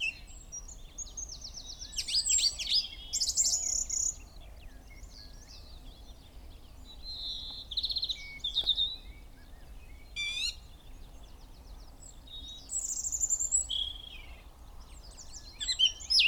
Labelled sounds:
Song Thrush (Turdus philomelos)
- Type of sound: song